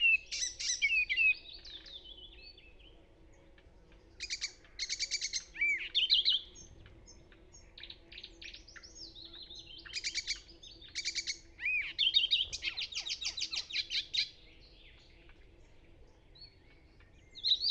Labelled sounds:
Icterine Warbler (Hippolais icterina)